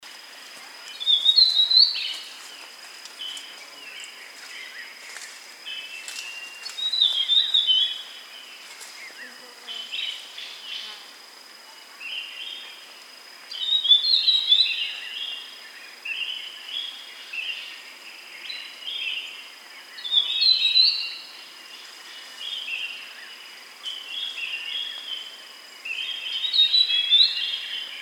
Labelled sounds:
Uganda Woodland Warbler (Phylloscopus budongoensis)
- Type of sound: song
- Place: Zimmerman Plot, Kakamega Forest, Kenya
- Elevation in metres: 1600
- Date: 2018-11-23 14:44